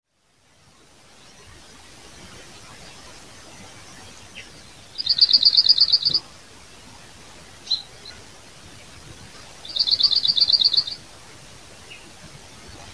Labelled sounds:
Cirl Bunting (Emberiza cirlus)
- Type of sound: song
- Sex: male
- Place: Kalavashtitsa, Strelcha, Pazardzhik Province, Bulgaria
- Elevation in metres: 500
- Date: 2015-11-25 16:08